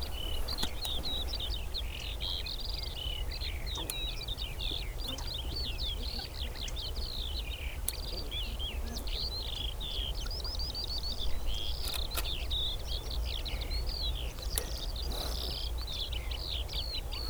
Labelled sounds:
Eurasian Skylark (Alauda arvensis)
- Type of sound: song